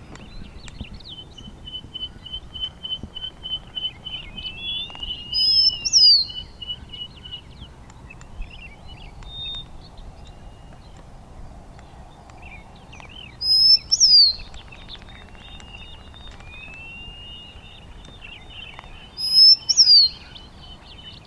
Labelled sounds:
Rufous-naped Lark (Mirafra africana)
- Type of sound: call